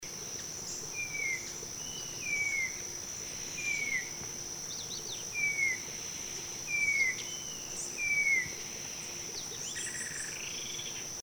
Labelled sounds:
Slaty-capped Shrike-Vireo (Vireolanius leucotis)
- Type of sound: song
- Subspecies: leucotis
- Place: Zamora-Chinchipe: Nuevo Paraiso road 3 rd km SSE Nangaritza crossing, Nangaritza Valley, Ecuador
- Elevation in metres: 1014
- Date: 2010-08-06 08:48